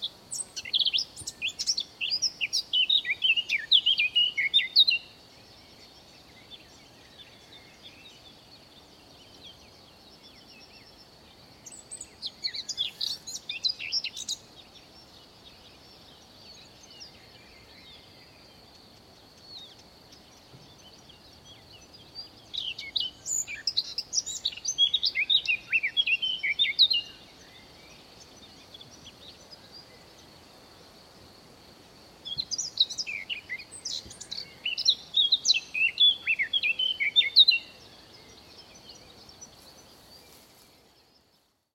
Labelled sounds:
Eurasian Blackcap (Sylvia atricapilla)
- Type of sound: song